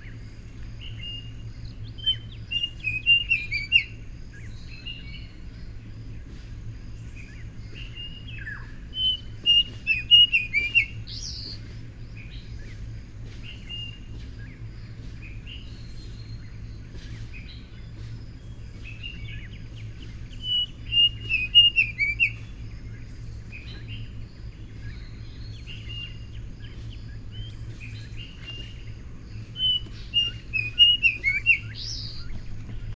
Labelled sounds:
Pale Blue Flycatcher (Cyornis unicolor)
- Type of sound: song